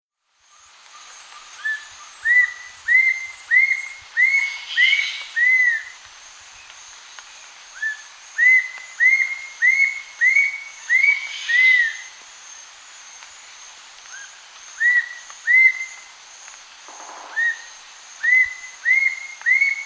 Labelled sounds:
White-eyed Attila (Attila bolivianus)
- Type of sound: song
- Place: R’o Yanayacu area near Muyuna lodge, Loreto, Peru
- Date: 2010-08-02 7:30